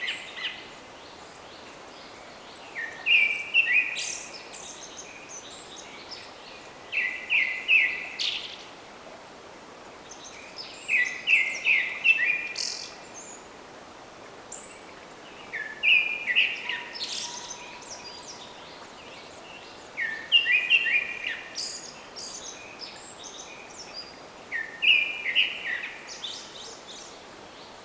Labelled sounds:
Grey-backed Thrush (Turdus hortulorum)